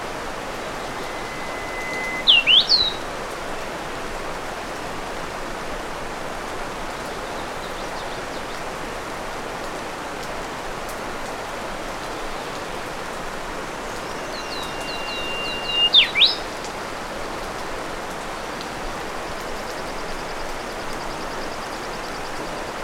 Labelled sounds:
Brown-flanked Bush Warbler (Horornis fortipes)
- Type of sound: song